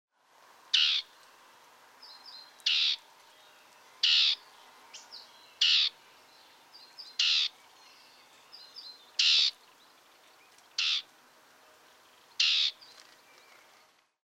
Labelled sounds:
Dartford Warbler (Curruca undata)
- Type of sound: call
- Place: São Lourenço, Setúbal, Setúbal, Portugal
- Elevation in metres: 320
- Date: 2018-05-02 17:00